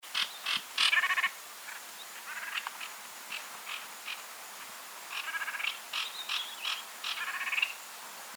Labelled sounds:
Terrestrial Brownbul (Phyllastrephus terrestris)
- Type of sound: call
- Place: Mjejane Private Game Reserve, Hectorspruit, Mpumalanga, South Africa
- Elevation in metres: 220
- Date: 2017-07-08 18:00
- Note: A short sequence of a pair of brownbuls responding to the presence of an African Barred Owlet that appeared at dusk